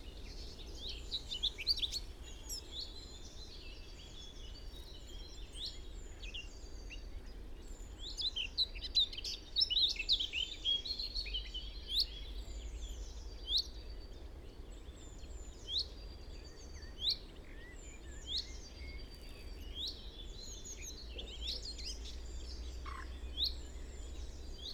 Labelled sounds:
Eurasian Blackcap (Sylvia atricapilla)
- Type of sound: song